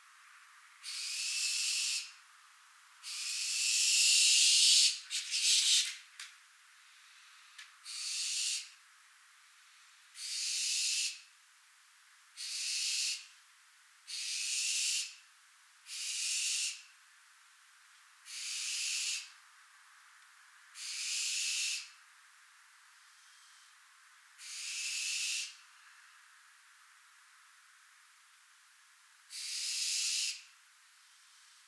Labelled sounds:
Western Barn Owl (Tyto alba)